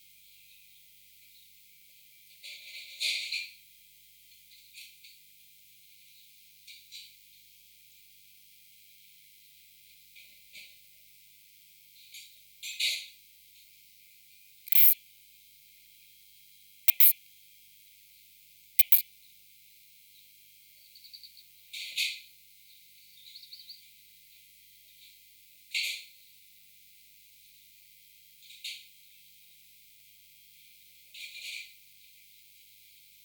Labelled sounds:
Cyprian Plump Bush-cricket (Isophya mavromoustakisi)
- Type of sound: calling song